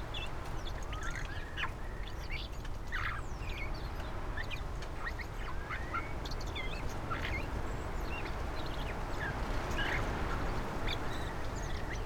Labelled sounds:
Common Blackbird (Turdus merula)
- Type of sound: subsong